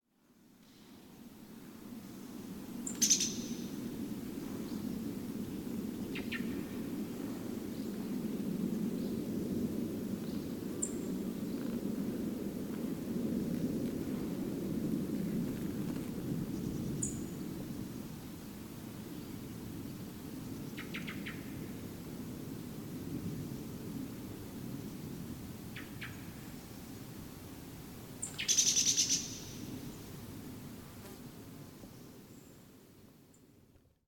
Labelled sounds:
Song Thrush (Turdus philomelos)
- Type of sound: alarm call
- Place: Fara San Martino, Provincia di Chieti, Abruzzo, Italy
- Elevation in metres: 440
- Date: 2022-08-16 06:00
- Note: Alarming on the walls of the Gorges of Fara